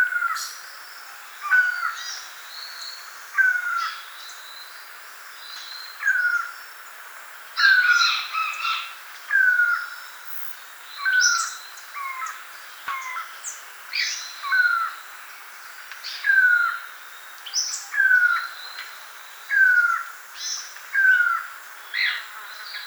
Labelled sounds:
Black-crowned Antshrike (Thamnophilus atrinucha)
- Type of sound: call